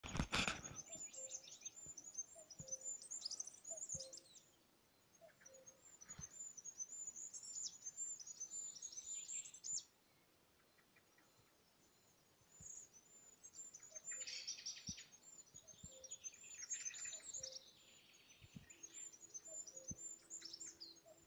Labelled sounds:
Goldcrest (Regulus regulus)
- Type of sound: song
- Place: Municipality of Ivanjica (near Gleđica), Moravički okrug, Serbia
- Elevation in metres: 1300
- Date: 2018-04-21 09:00